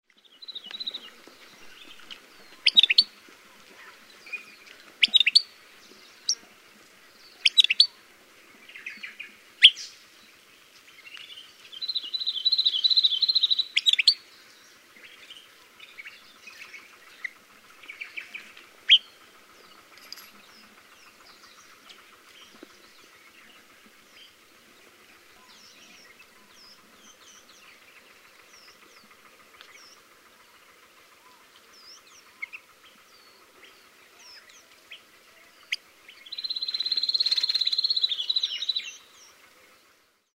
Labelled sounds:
Arabian Golden-winged Grosbeak (Rhynchostruthus percivali)
- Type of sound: call, song
- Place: Ayn Hamran, Dhofar, Oman
- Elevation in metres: 90
- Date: 2014-01-07 08:23
- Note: Bird foraging in the morning sun in top of tree bearing small green fruit, in between singing and calling. Recording Equipment: Telinga Pro 7 Stereo Dat Mic, Sounddevices 702